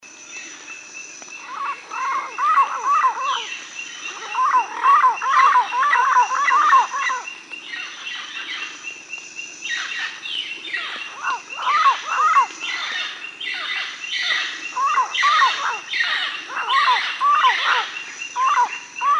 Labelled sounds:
Yellow-crowned Amazon (Amazona ochrocephala)
- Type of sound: call, calls, perched
- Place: Reserva Extrativista Alto Juruá. Caipora, Brazil
- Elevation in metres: 230
- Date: 1999-09-20 06:30